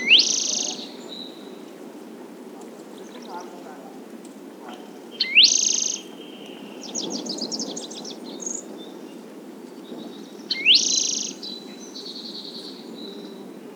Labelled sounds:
Spotted Towhee (Pipilo maculatus)
- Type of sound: song